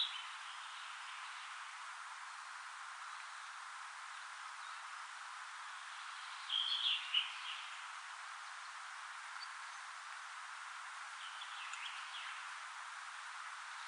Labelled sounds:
Common Chaffinch (Fringilla coelebs)
- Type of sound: song